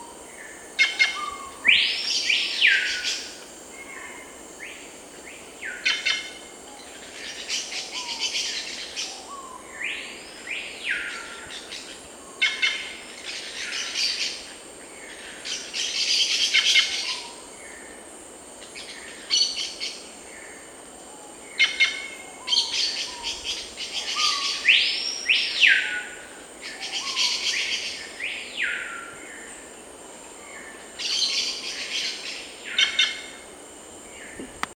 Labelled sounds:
Plush-crested Jay (Cyanocorax chrysops)
- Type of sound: call